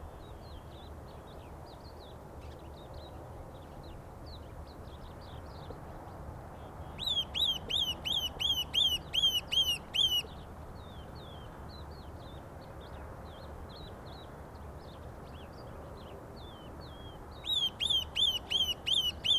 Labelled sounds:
Arabian Babbler (Argya squamiceps)
- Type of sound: call